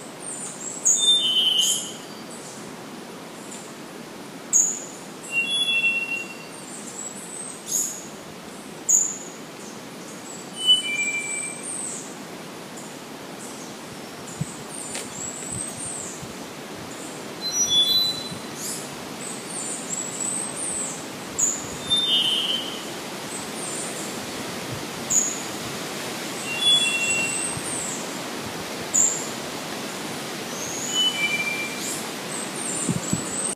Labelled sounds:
Black-faced Solitaire (Myadestes melanops)
- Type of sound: song